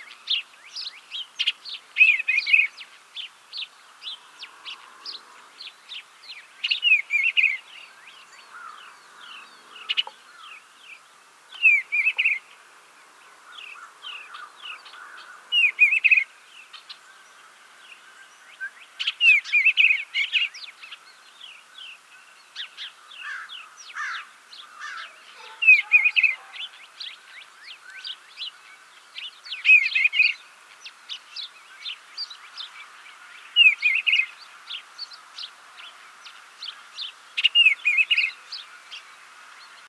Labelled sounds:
Eastern Bluebird (Sialia sialis)